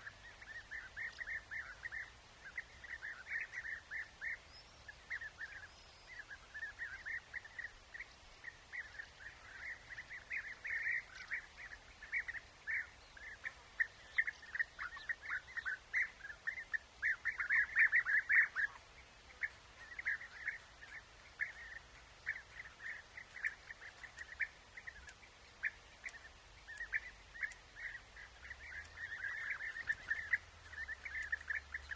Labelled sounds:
European Bee-eater (Merops apiaster)